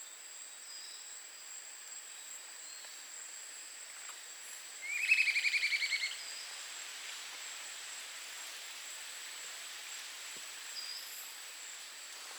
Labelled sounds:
Red-billed Scythebill (Campylorhamphus trochilirostris)
- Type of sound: song